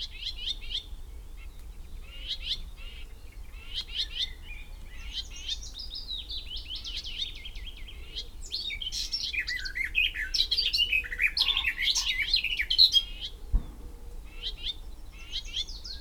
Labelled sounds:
Garden Warbler (Sylvia borin)
- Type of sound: song